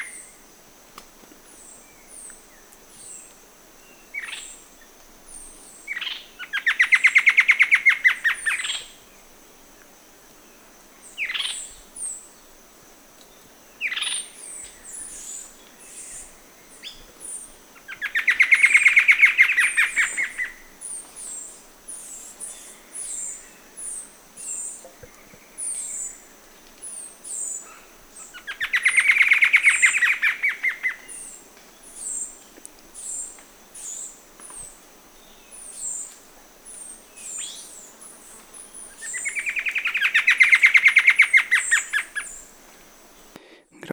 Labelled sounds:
Large-billed Antwren (Herpsilochmus longirostris)
- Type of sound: canto